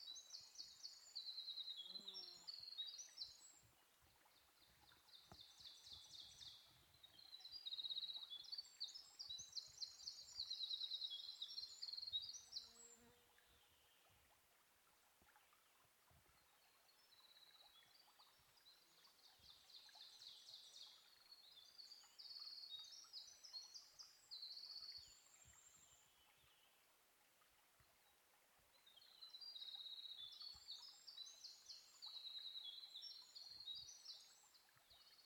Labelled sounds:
Winter Wren (Troglodytes hiemalis)
- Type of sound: song